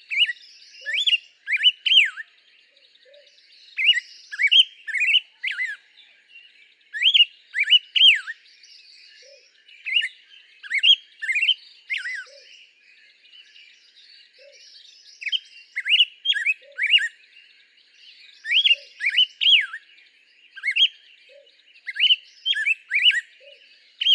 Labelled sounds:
Yellow Grosbeak (Pheucticus chrysopeplus)
- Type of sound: song